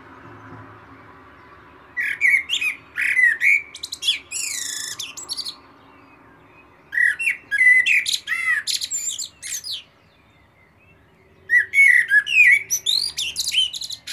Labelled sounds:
Common Blackbird (Turdus merula)
- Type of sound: song